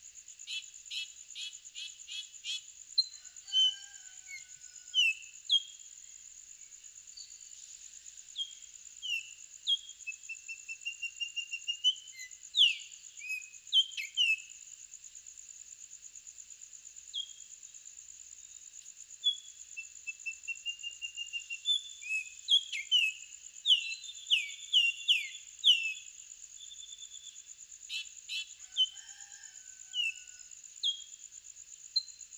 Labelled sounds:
Altamira Oriole (Icterus gularis)
- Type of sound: song